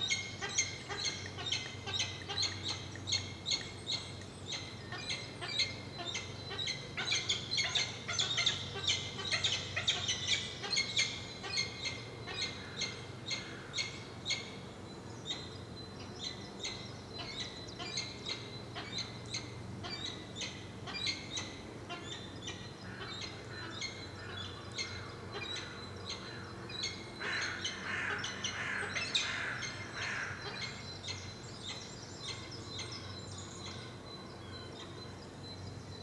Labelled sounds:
Peregrine Falcon (Falco peregrinus)
- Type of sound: call